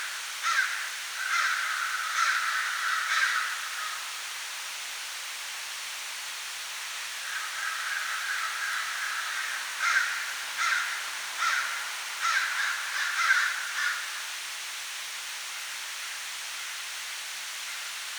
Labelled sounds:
American Crow (Corvus brachyrhynchos)
- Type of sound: call